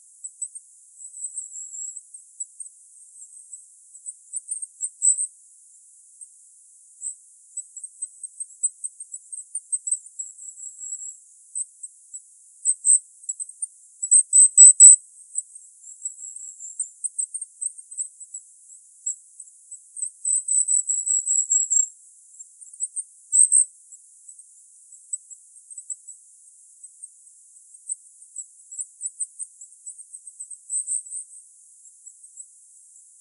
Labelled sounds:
Goldcrest (Regulus regulus)
- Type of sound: call